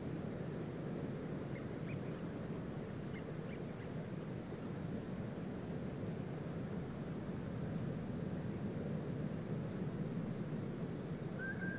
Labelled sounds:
Redwing (Turdus iliacus)
- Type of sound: nocturnal flight call